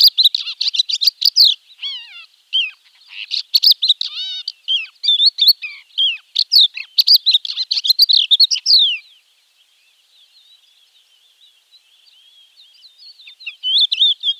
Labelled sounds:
Thekla's Lark (Galerida theklae)